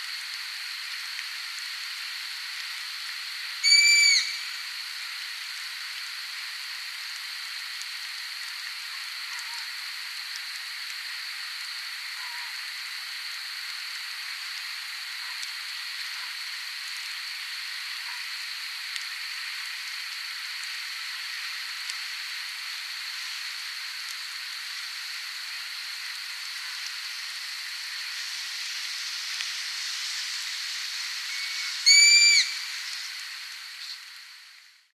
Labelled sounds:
Striped Owl (Asio clamator)
- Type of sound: song?